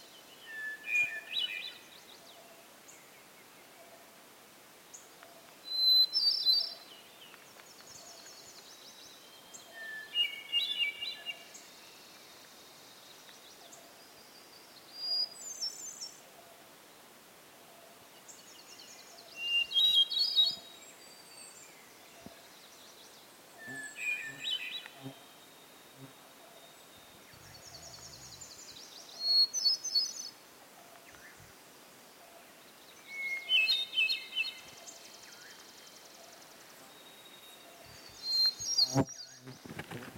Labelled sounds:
Hermit Thrush (Catharus guttatus)
- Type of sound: song